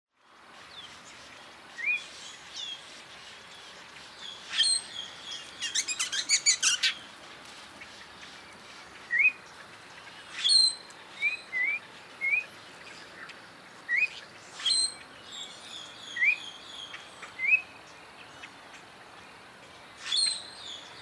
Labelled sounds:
Spot-breasted Oriole (Icterus pectoralis)
- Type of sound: call, song
- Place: Markham Park, Broward County, Florida, United States
- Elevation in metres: 0
- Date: 2016-01-31 06:57
- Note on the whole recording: starts with five together in a small tree, two had brief aggressive interaction near beginning of recording, at about 0:21 a couple had flown to a nearby tree and one of them sang along with a closer oriole at the same time, the rest then followed and one sang again